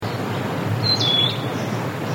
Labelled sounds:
Forest Elaenia (Myiopagis gaimardii)
- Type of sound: call
- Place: San José de Uchupiamonas, La Paz, Bolivia
- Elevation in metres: 500
- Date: 1998-12-24 12:13
- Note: Certainty: 90%. At 43 seconds. Not seen